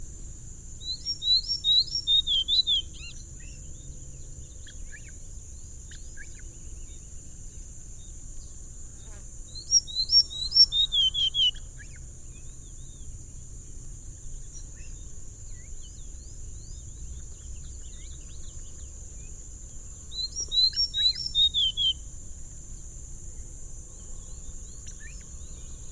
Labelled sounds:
Morelet's Seedeater (Sporophila morelleti)
- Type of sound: song
- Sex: male
- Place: Minatitlán, Minatitlán, Veracruz, Mexico
- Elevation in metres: 10
- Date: 2015-07-02 07:00
- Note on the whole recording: wildtronics. Typical song of the species, here in Veracruz